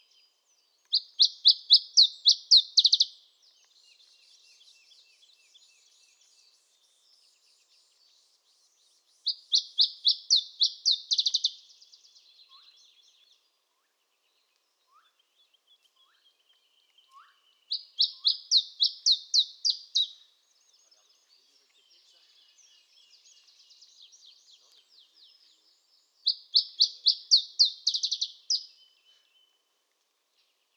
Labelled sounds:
Iberian Chiffchaff (Phylloscopus ibericus)
- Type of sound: song
- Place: Fontainebleau, Seine-et-Marne, Île-de-France, France
- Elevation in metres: 130
- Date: 2020-05-12 06:00